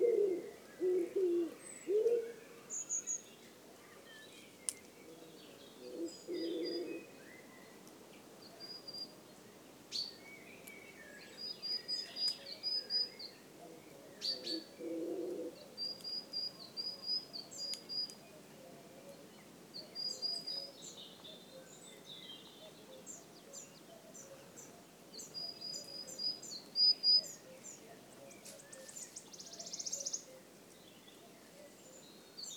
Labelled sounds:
Common Wood Pigeon (Columba palumbus)
- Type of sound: song